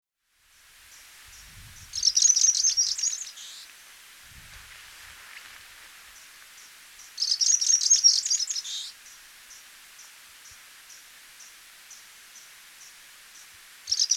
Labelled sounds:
Black-throated Flowerpiercer (Diglossa brunneiventris)
- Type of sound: song
- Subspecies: vuilleumieri
- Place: RNA El Colibrí del Sol, Páramo de Frontino, Antioquia, Colombia
- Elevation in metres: 3150
- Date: 2011-02-07 11:00